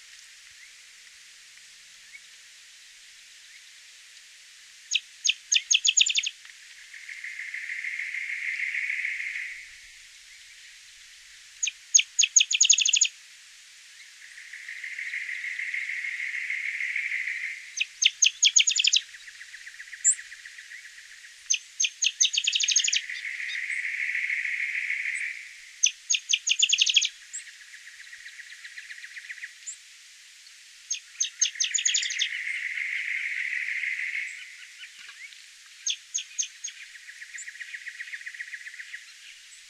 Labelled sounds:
Rufous-winged Sparrow (Peucaea carpalis)
- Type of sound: song